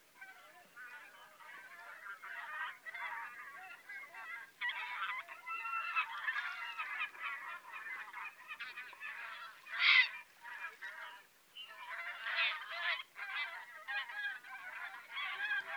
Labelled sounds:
Taiga Bean Goose (Anser fabalis)
- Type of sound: flight call
- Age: adult
- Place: Dongtan Nature Reserve, Chongming Island, Shanghai, China
- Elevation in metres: 0
- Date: 2023-01-17 09:41